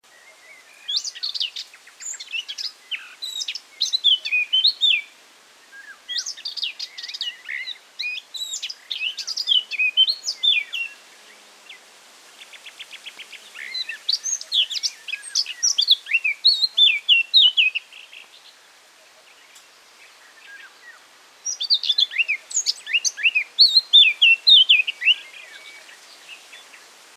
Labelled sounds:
Eurasian Blackcap (Sylvia atricapilla)
- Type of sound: song
- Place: Arable land S of Povljana, Croatia
- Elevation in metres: 10
- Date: 2022-05-24 10:56